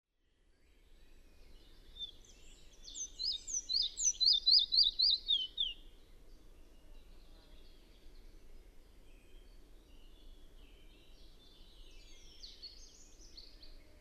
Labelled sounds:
Red-breasted Flycatcher (Ficedula parva)
- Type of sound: song
- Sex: male
- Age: adult
- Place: Ķekavas pagasts, Ķekava Municipality, Latvia
- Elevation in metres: 40
- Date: 2008-06-15 08:00